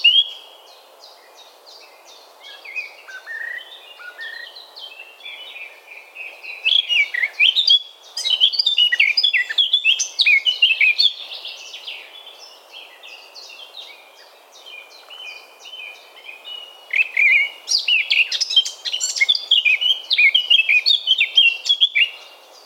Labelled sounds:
Eurasian Blackcap (Sylvia atricapilla)
- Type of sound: song